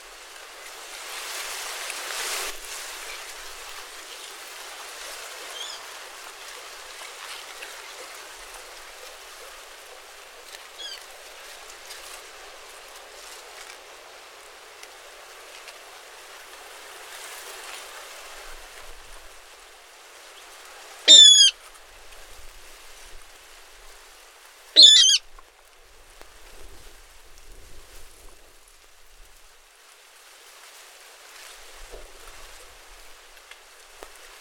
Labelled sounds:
Water Rail (Rallus aquaticus)
- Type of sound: call